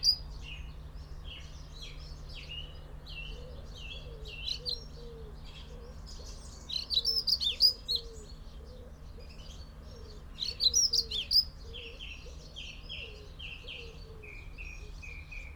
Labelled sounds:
Dunnock (Prunella modularis)